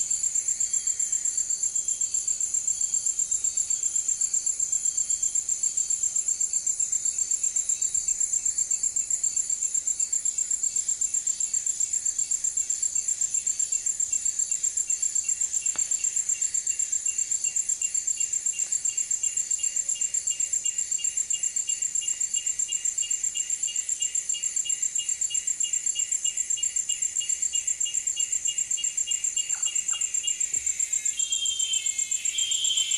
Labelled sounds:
Green-backed Trogon (Trogon viridis)